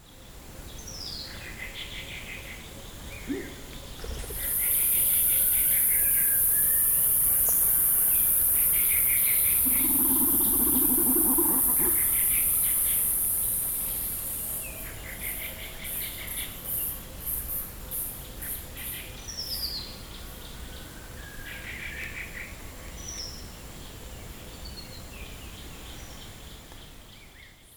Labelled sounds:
Blue-throated Brown Sunbird (Cyanomitra cyanolaema)
- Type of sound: call, song
- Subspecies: octaviae
- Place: Mabira Forest Reserve (The Rain Forest Lodge), Buikwe district, Uganda
- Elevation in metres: 1300
- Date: 2013-06-15 17:15
- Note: Note Grey-cheeked Mangabey (Lophocebus albigena) in background